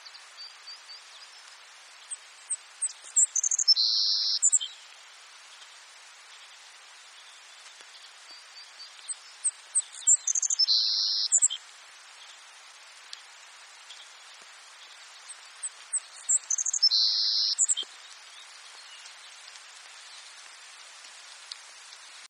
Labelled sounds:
Savannah Sparrow (Passerculus sandwichensis)
- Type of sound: song